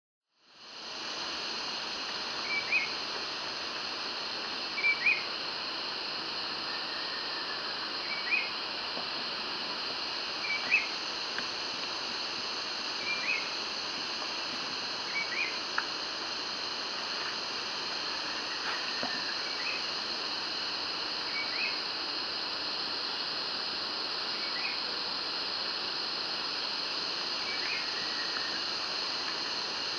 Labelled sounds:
Grey-breasted Wood Wren (Henicorhina leucophrys)
- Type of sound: call
- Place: Reserva Natural Bellavista, Ambala, Ibagué, Tolima, Colombia
- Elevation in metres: 1700
- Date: 2017-07-28 14:10